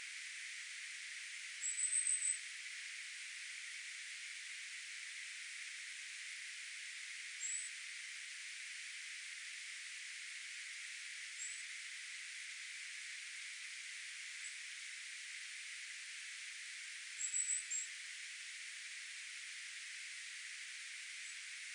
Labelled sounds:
European Crested Tit (Lophophanes cristatus)
- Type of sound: call